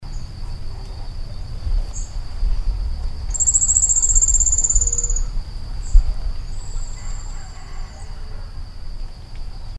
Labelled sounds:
Greyish Piculet (Picumnus granadensis)
- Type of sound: song
- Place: Dapa, Valle del Cauca, Colombia
- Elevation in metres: 1600
- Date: 2007-06-03 07:40
- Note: a pair of birds present